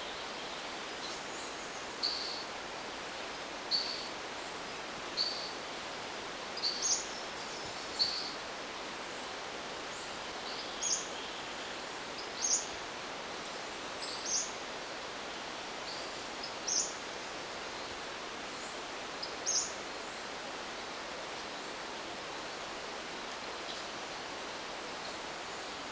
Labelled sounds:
Madagascar Mannikin (Lepidopygia nana)
- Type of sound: call